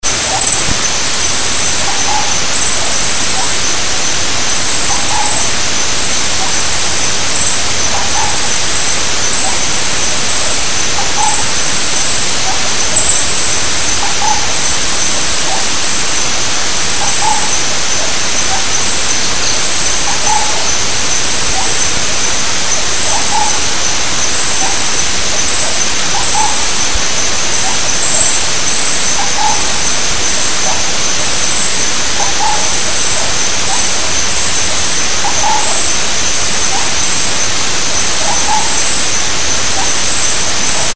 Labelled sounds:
Oriental Scops Owl (Otus sunia)
- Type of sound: call
- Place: Ganjem, North Goa, Goa, India
- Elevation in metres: 190
- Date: 2016-04-15 00:30
- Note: Night trail in Bondla WLS Goa